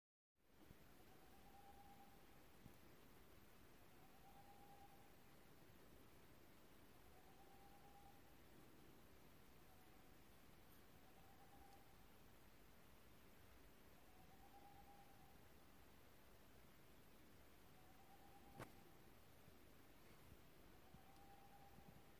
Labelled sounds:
Boreal Owl (Aegolius funereus)
- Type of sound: song
- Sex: male
- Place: Niedersachsen, Germany
- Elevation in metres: 70
- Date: 2019-04-09 23:35